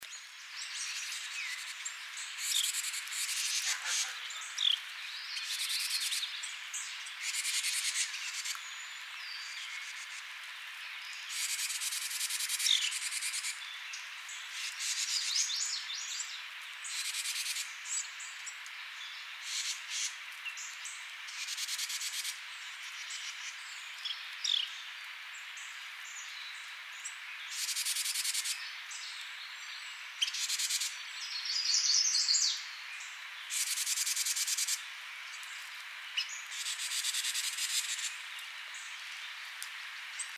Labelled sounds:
Carolina Wren (Thryothorus ludovicianus)
- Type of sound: begging call, call
- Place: W Lancaster, Lancaster Co., Pennsylvania, United States
- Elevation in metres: 130
- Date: 2012-05-07 10:35
- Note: Natural vocalizations from seven birds (five young, two adults). Young appeared to be giving scolds as much as adults. Perched between 1-3m in understory of second growth woodlot